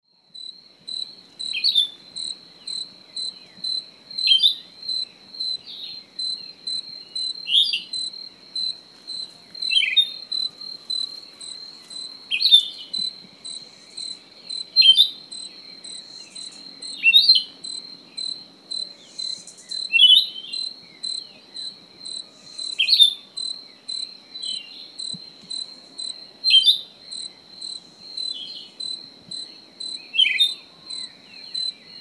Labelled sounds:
Maranon Thrush (Turdus maranonicus)
- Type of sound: song
- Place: Zumba, Zamora Chinchipe, Ecuador
- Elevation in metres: 1800
- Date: 2016-02-16 06:00